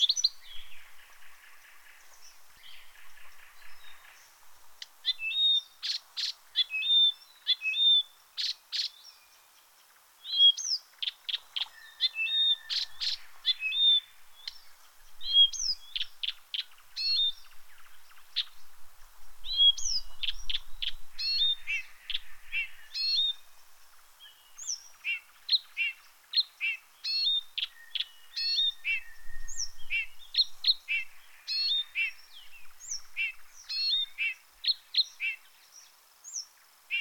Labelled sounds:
Blyth's Reed Warbler (Acrocephalus dumetorum)